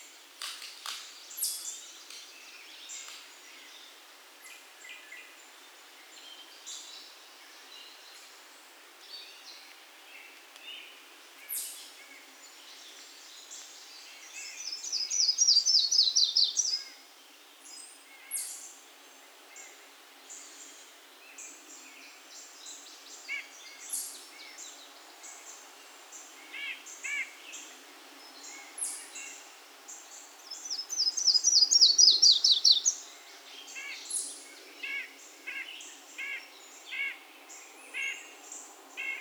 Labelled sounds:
Yellow-throated Warbler (Setophaga dominica)
- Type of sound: song